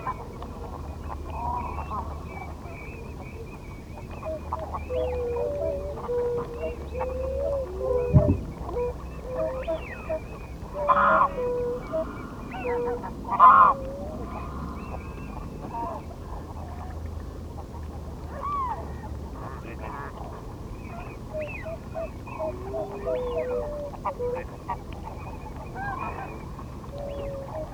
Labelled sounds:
Tundra Swan (Cygnus columbianus)